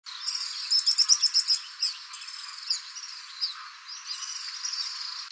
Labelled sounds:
House Swift (Apus nipalensis)
- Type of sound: flight call
- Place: Lampang, Mueang Lampang District, Lampang, Thailand
- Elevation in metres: 240
- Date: 2017-07-16 06:30